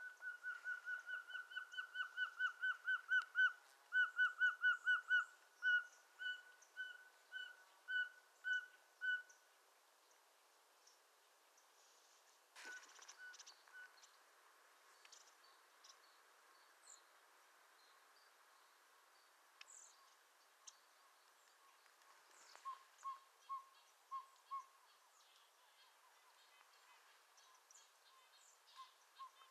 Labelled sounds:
Mountain Pygmy Owl (Glaucidium gnoma)
- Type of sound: call